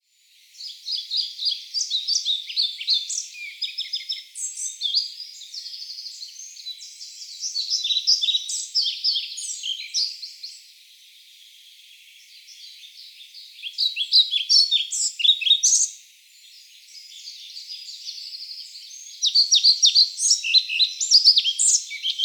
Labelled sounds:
European Pied Flycatcher (Ficedula hypoleuca)
- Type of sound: song
- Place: Riesewohld, Dithmarschen, Schleswig-Holstein, Germany
- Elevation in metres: 34
- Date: 2007-05-01